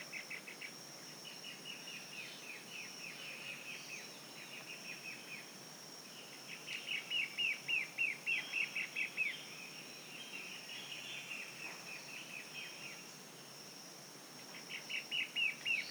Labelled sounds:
Silvery-flanked Antwren (Myrmotherula luctuosa)